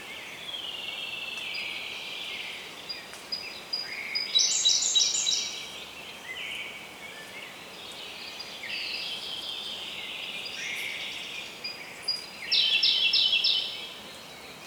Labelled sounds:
Siberian Blue Robin (Larvivora cyane)